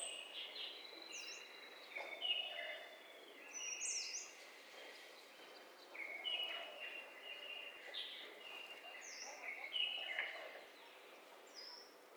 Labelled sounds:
Yellow-browed Warbler (Phylloscopus inornatus)